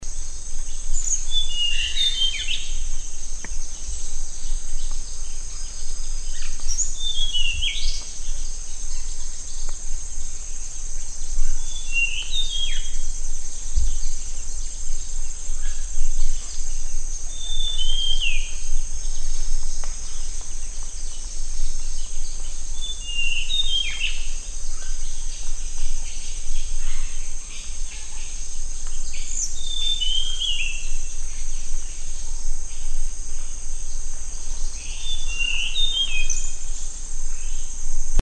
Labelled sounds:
Sulawesi Blue Flycatcher (Cyornis omissus)
- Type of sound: call
- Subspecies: omissus
- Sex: male
- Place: Pulau Batudaka, Togian Islands, nr Unauna, Indonesia
- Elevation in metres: 60
- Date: 2011-06-21
- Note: Same bird as XC90000, XC90005-6. The taxon on Togian Islands may be different from the one on mainland Sulawesi